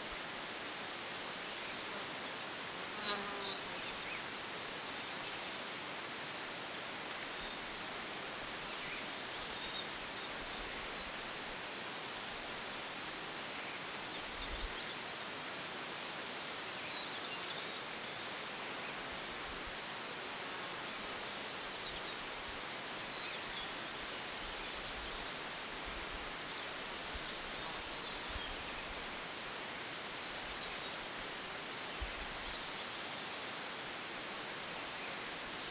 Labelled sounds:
Ferruginous Flycatcher (Muscicapa ferruginea)
- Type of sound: call, song
- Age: adult
- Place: Taiwan, Chiayi County, Taiwan Province
- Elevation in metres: 2900
- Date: 2018-05-22 08:30